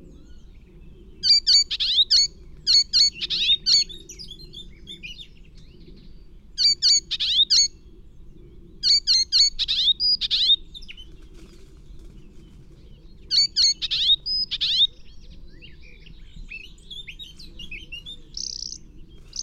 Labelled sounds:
Icterine Warbler (Hippolais icterina)
- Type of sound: song